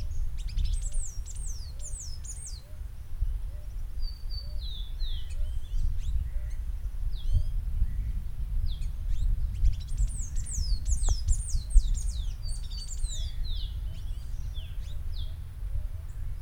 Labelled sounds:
Palm Tanager (Thraupis palmarum)
- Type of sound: song